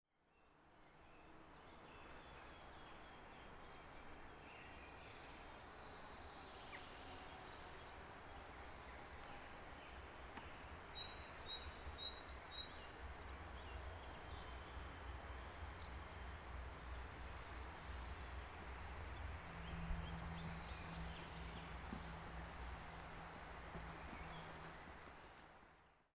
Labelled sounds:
Spotted Flycatcher (Muscicapa striata)
- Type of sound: song
- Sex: male
- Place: Zwierzyniecki Forest Nature Reserve, Białystok, Podlaskie Voivodeship, Poland
- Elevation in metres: 160
- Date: 2016-05-02 09:30
- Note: habitat: temperate deciduous forest